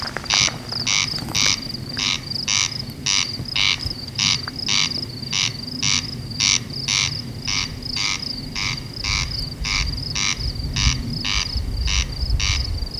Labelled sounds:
Corn Crake (Crex crex)
- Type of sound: song
- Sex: male
- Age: adult
- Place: Arrondissement de Castellane (near Peyroules), Alpes-de-Haute-Provence, Provence-Alpes-Côte d'Azur, France
- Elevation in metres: 1100
- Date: 2022-06-15 22:08
- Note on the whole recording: Amplification 20db , Mâle chanteur réactif après repasse pour protocole PNA RDG